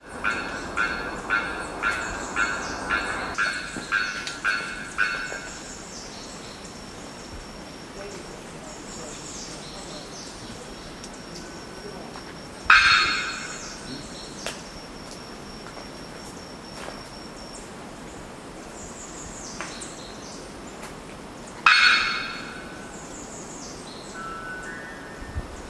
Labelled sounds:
Bearded Bellbird (Procnias averano)
- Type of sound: song
- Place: La Escalera, Bolívar, Venezuela
- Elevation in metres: 1400
- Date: 2015-02-08 08:30